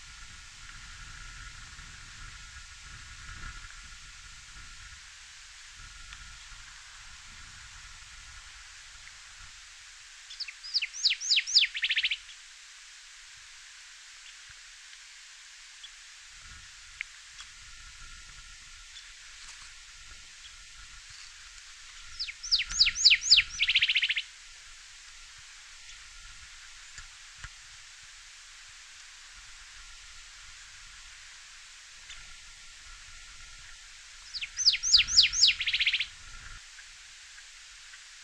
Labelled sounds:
Canyon Towhee (Melozone fusca)
- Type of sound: song